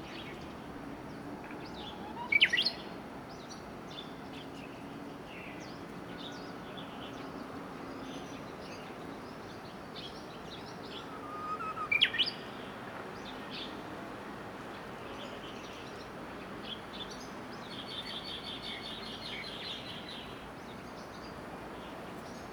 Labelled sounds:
Manchurian Bush Warbler (Horornis canturians)
- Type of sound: song